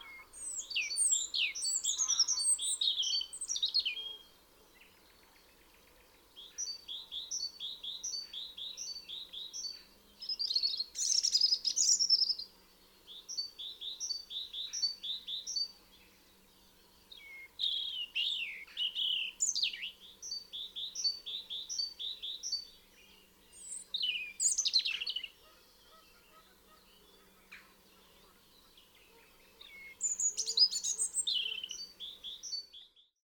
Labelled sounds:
European Robin (Erithacus rubecula)
- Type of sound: song